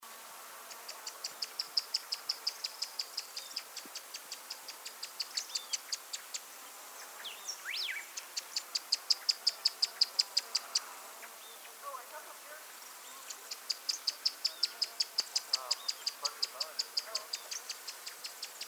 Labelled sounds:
Bolivian Earthcreeper (Tarphonomus harterti)
- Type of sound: song?
- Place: Middle Cerro Tunari, Cochabamba dept., Bolivia
- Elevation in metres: 3350
- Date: 2007-07-08 09:10
- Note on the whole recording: Response to playback from a bird perched about 2m up in short arid brush at edge of gully. Playback was from Samaipata area. This appears to be the highest elevation known for the species